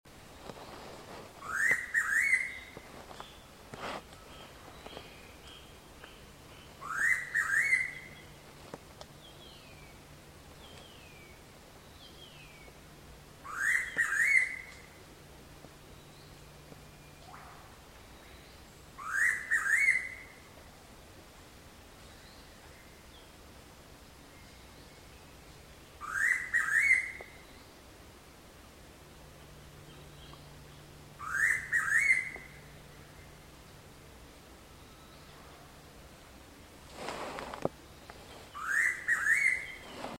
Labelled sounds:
Noisy Pitta (Pitta versicolor)
- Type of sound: call
- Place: Cassowary House, Kuranda, Queensland, Australia
- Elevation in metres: 360
- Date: 2013-10-31 07:30
- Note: The very dry conditions have made finding them hard as they don't call much at the moment, there are at least 3 maybe 4 calling in the immediate area but very sporadically. Subspecies presumably intermedia here